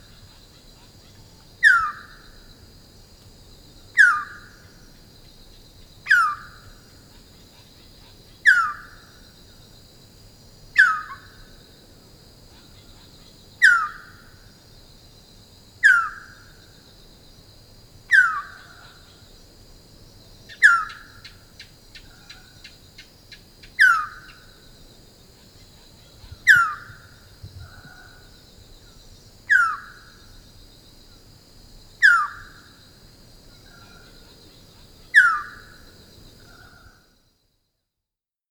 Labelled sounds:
Little Friarbird (Philemon citreogularis)
- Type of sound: call